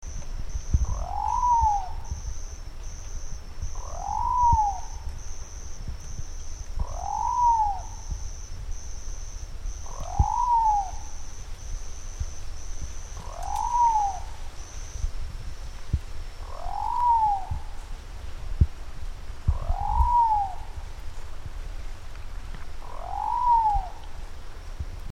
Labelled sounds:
Ruddy Pigeon (Patagioenas subvinacea)
- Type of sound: call
- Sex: male
- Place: Fazenda Furna Azul, Rio Araguaia, Ananás, Tocantins State, Brazil
- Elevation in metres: 130
- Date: 2009-07-16 09:30